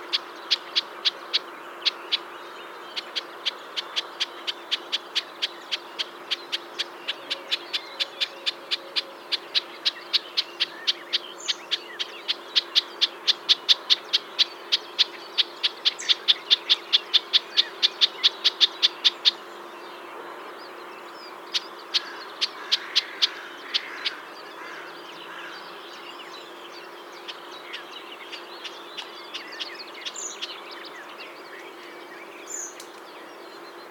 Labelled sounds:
Garden Warbler (Sylvia borin)